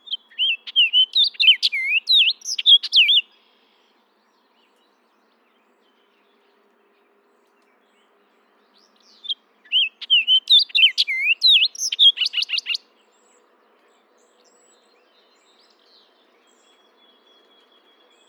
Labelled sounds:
Orchard Oriole (Icterus spurius)
- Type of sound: song